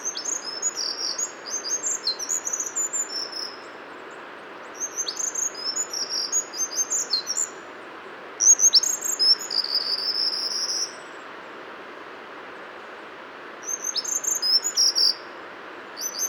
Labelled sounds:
Plumbeous Water Redstart (Phoenicurus fuliginosus)
- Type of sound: song